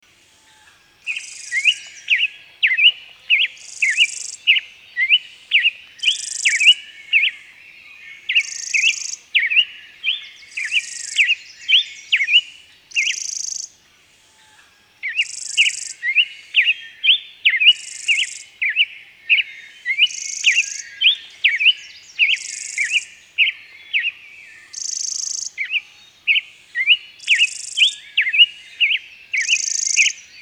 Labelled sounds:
Hepatic Tanager (Piranga hepatica)
- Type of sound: song
- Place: Volcan Nieve, Jalisco, Mexico
- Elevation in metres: 3000
- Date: 2016-06-10 06:00
- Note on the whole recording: song at dawn from an unseen bird high in a tall pine tree in oak dominated forest